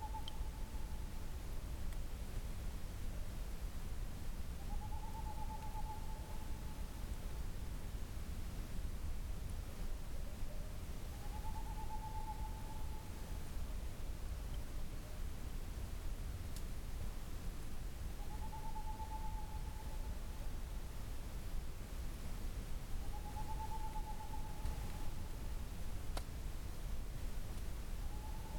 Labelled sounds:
Boreal Owl (Aegolius funereus)
- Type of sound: song